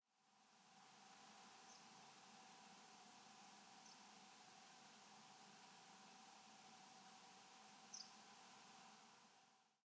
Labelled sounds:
Corn Bunting (Emberiza calandra)
- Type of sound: nocturnal flight call
- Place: Panazol, Haute-Vienne, Nouvelle-Aquitaine, France
- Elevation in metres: 300
- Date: 2021-06-21 02:53